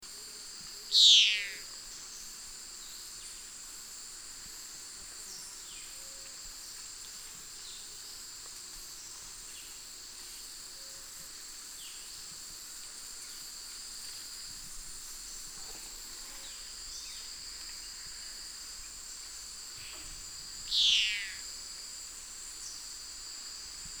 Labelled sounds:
White-crowned Manakin (Pseudopipra pipra)
- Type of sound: song
- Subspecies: discolor
- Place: Yasuní Research Station, Parque Nacional Yasuní, Orellana, Ecuador
- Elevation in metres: 250
- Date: 2011-01-07 09:50